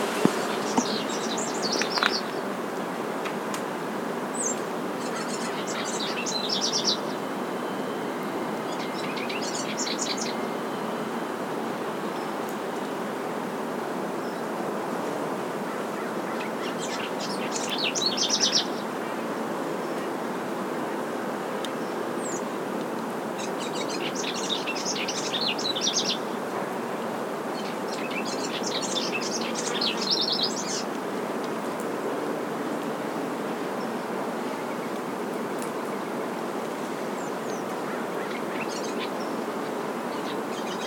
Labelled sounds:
House Wren (Troglodytes aedon)
- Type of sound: song
- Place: East Loma Alta Drive, Altadena, Los Angeles County, California, United States
- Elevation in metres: 460
- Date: 2019-09-13 08:24